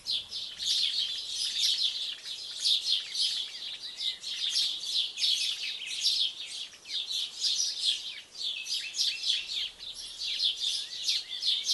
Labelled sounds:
House Sparrow (Passer domesticus)